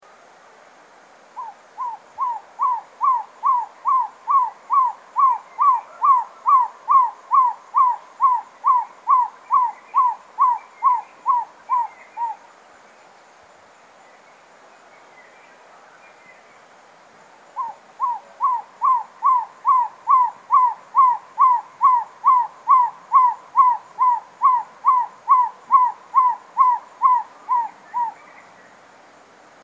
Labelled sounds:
African Barred Owlet (Glaucidium capense)
- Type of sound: song
- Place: Mjejane Private Game Reserve, Hectorspruit, Mpumalanga, South Africa
- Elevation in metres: 220
- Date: 2017-07-08 19:00
- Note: Gave these soft, pulsing sequences for a good ten minutes, some hardly audible, others quite loud. Just after sunset. Perched about 6m away